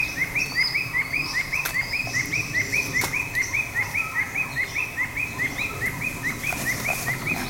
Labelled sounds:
Malabar Woodshrike (Tephrodornis sylvicola)
- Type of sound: song
- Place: Molem National Park, Goa, India
- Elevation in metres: 100
- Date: 2013-03-08 08:30
- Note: Inside the forest behind Backwoods Resort near Tambdi Surla. Bird was not seen. High res 24/96 version available